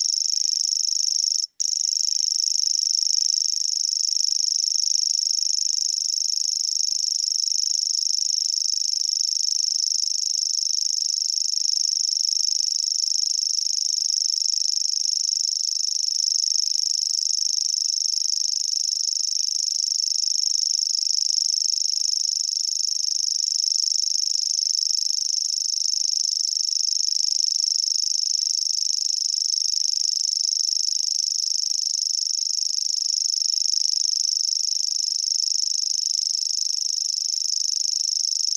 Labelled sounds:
Common Grasshopper Warbler (Locustella naevia)
- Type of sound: song